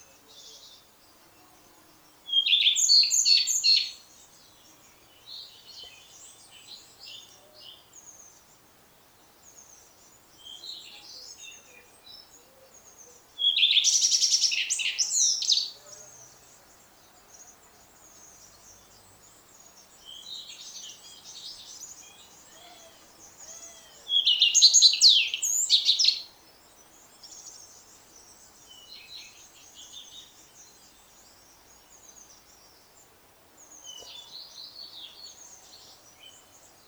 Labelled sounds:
Common Redstart (Phoenicurus phoenicurus)
- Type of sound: song